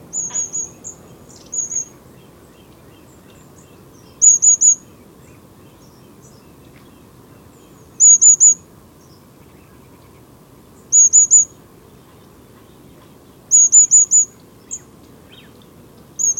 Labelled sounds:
Long-tailed Tit (Aegithalos caudatus)
- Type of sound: call
- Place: Hensies, Hainaut, Région wallonne, Belgium
- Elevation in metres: 10
- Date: 2015-08-30 18:00
- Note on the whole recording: A flock of 10 birds moving from tree to tree. Telinga pro 5